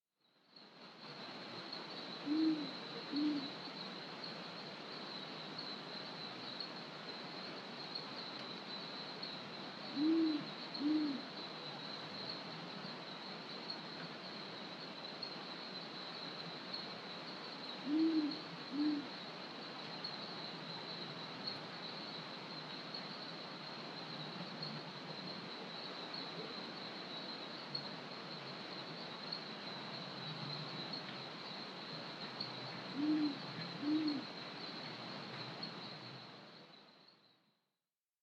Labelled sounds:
Rufous Owl (Ninox rufa)
- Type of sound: song
- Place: Twelve Mile Lagoon, Lakefield National Park, Queensland, Australia
- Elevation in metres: 50
- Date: 2018-08-28 03:00